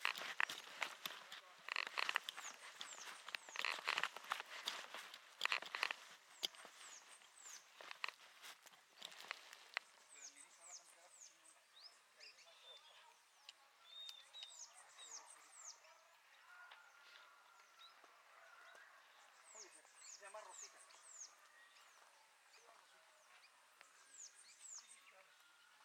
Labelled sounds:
Bananaquit (Coereba flaveola)
- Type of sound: song
- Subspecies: mexicana
- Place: Colosó, Sucre, Colombia
- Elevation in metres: 120
- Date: 2016-12-04 11:05
- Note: Original recording filtered